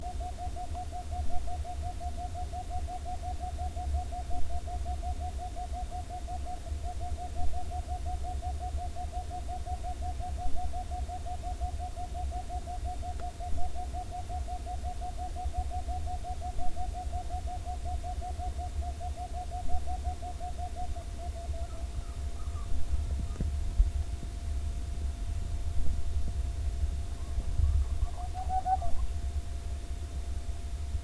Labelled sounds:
Boreal Owl (Aegolius funereus)
- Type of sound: subsong
- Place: Hansmyra, Norway
- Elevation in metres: 50
- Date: 2010-03-01 23:00
- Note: Probably in nestbox, ZoomH4 Behringer C2 mics